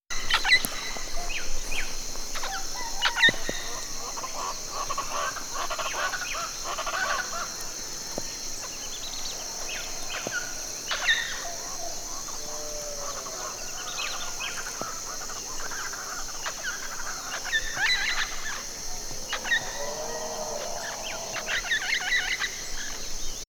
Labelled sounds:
Orange-winged Amazon (Amazona amazonica)
- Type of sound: call, flight call
- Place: Finca San Jorge, Morelia/Caquetá, Colombia
- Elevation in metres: 240
- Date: 2023-08-27 06:00